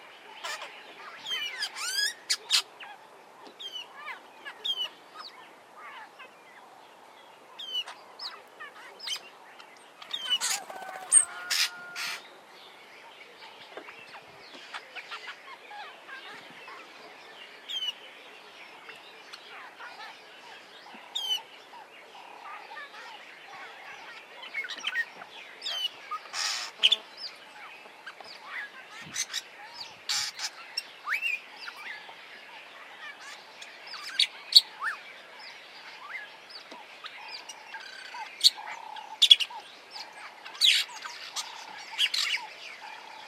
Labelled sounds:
Black-bellied Starling (Notopholia corusca)